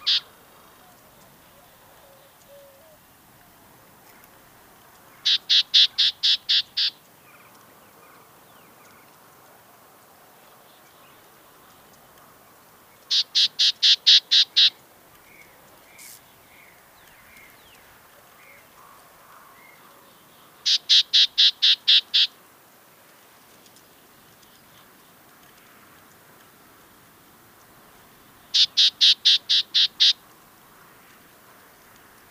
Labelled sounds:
Black-tailed Gnatcatcher (Polioptila melanura)
- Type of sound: song